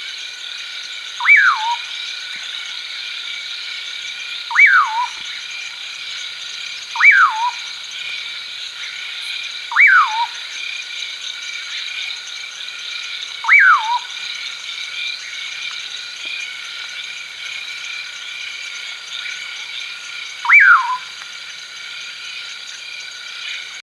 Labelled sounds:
Pauraque (Nyctidromus albicollis)
- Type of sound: song